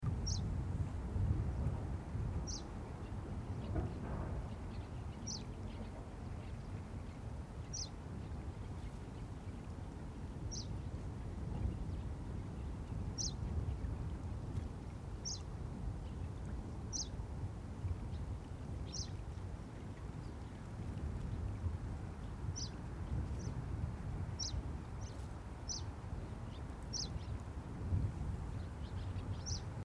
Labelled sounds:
Pallas's Reed Bunting (Emberiza pallasi)
- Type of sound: call
- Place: Shahe Reservoir, Beijing, China
- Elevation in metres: 40
- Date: 2022-01-09 10:00